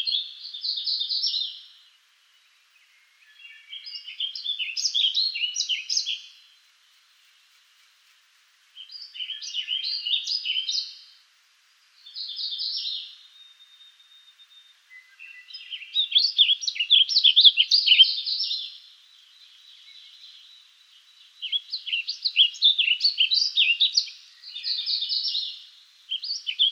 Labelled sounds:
Warbling Vireo (Vireo gilvus)
- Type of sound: song